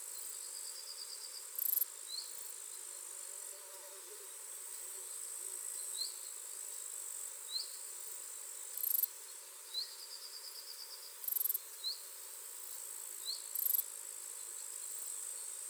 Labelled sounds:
Common Chiffchaff (Phylloscopus collybita)